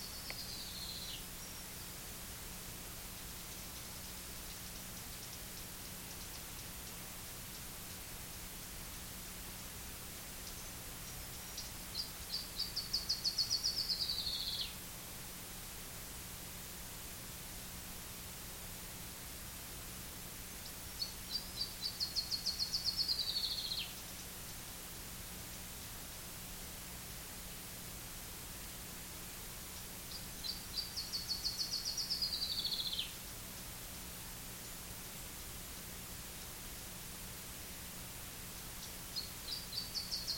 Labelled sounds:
Black-crested Warbler (Myiothlypis nigrocristata)
- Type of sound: song